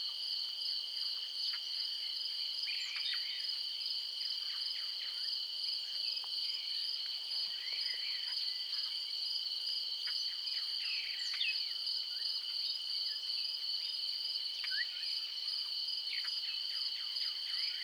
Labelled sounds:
Hooded Oriole (Icterus cucullatus)